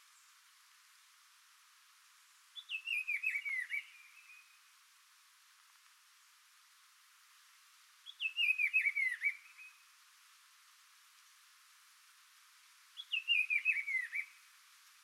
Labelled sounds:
Black-billed Peppershrike (Cyclarhis nigrirostris)
- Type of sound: song